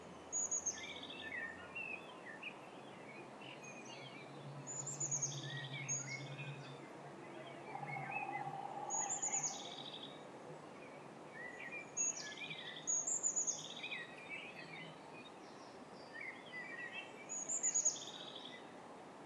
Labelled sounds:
European Crested Tit (Lophophanes cristatus)
- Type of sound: call
- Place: Stolowe Mts NP (near Radków), Kłodzko County, Lower Silesian Voivodeship, Poland
- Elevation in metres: 500
- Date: 2024-03-01 06:30